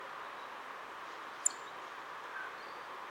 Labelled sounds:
Song Thrush (Turdus philomelos)
- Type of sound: nocturnal flight call
- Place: El Prat de Llobregat (Barcelona), Catalunya, Spain
- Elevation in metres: 0
- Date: 2019-12-24 05:00